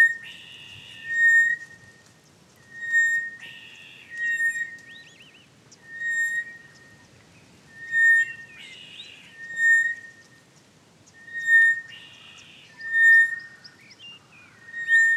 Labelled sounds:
Tropical Boubou (Laniarius major)
- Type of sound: song